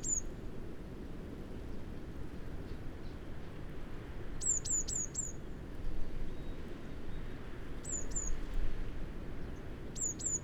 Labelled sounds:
Eurasian Blue Tit (Cyanistes caeruleus)
- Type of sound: call